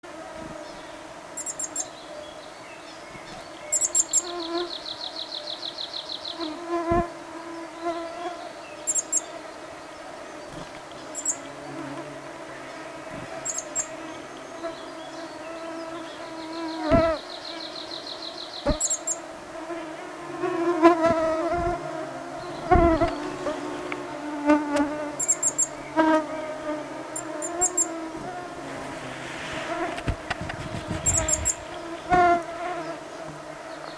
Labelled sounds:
Grey-headed Chickadee (Poecile cinctus)
- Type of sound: call
- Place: Momskiy Natsional'nyy Ulus, Sakha Republic, Russian Federation
- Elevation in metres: 480
- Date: 2021-06-19 09:00